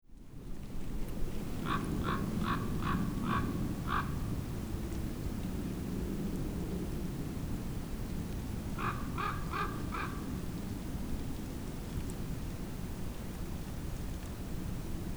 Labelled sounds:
Northern Raven (Corvus corax)
- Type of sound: call
- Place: Naturpark Stromberg-Heuchelberg, Baden-Württemberg, Germany
- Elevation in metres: 340
- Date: 2016-01-17